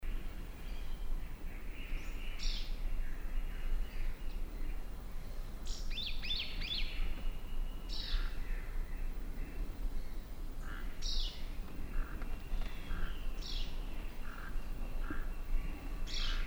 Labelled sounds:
Yellow-green Grosbeak (Caryothraustes canadensis)
- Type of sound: song
- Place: Reserva Biológica Augusto Ruschi, Santa Teresa, Espirito Santo, Brazil
- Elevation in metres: 750
- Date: 1998-10-27 08:03
- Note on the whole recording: first cut natural, second after playback